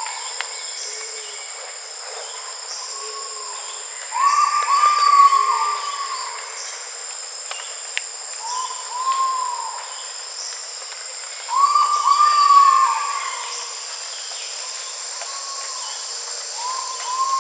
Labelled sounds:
Ivory-breasted Pitta (Pitta maxima)
- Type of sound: song